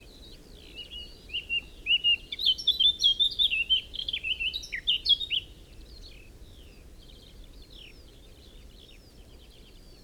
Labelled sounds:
Eurasian Blackcap (Sylvia atricapilla)
- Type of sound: song
- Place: Ryedale District (near West Heslerton), North Yorkshire, England, United Kingdom
- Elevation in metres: 170
- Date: 2016-06-24 07:28